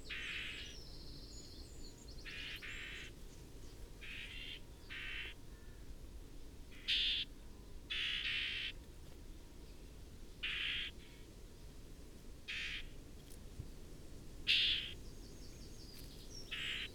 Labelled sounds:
Common Whitethroat (Curruca communis)
- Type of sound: call